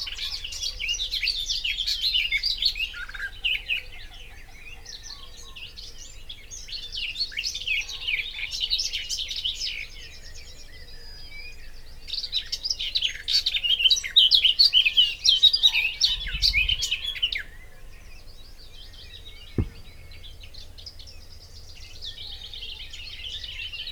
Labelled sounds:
Garden Warbler (Sylvia borin)
- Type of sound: song